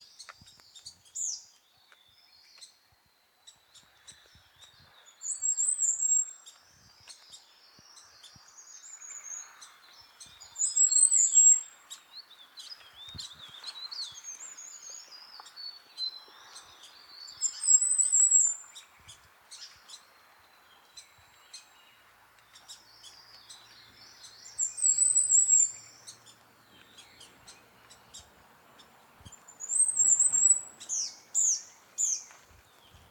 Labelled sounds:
Yellow-breasted Warbler (Phylloscopus montis)
- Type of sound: call, song
- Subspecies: montis
- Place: Gunung Alab Resort, Crocker Range NP, Sabah, Borneo, Malaysia
- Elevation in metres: 1800
- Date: 2009-07-07 08:00
- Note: Soft contact calls, a few loud and down-slurred calls and high-pitched song phrases. Second singing bird in the background